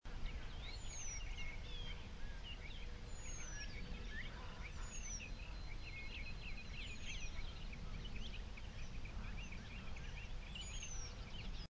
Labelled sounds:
Field Sparrow (Spizella pusilla)
- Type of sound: call
- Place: Baker County, Georgia, United States
- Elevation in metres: 40
- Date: 2017-05-26 07:30
- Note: Recorded autonomously at the edge of large, grassy wetland. The call in question is the short, high-pitched call